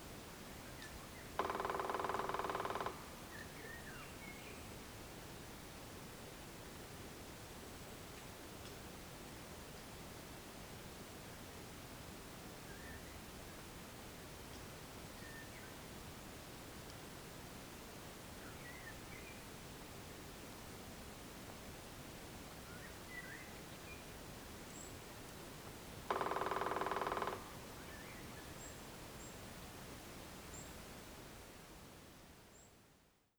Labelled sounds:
Grey-headed Woodpecker (Picus canus)
- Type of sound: drumming